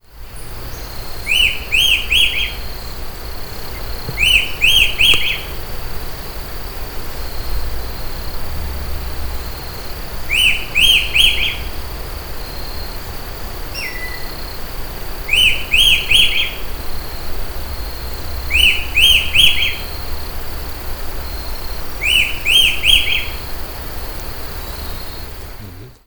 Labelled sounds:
Rufous-tailed Attila (Attila phoenicurus)
- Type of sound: song
- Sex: male
- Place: São Francisco Xavier, São José dos Campos, São Paulo state, Brazil
- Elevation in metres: 1300
- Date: 2008-03-08 10:00